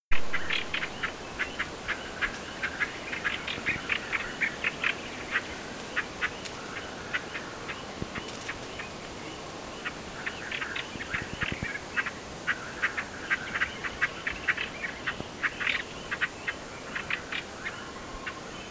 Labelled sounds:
Tanzanian Illadopsis (Illadopsis distans)
- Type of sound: call
- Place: Jozani Forest NP, Kusini, Unguja South Region, Tanzania
- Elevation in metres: 20
- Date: 2021-01-31 09:19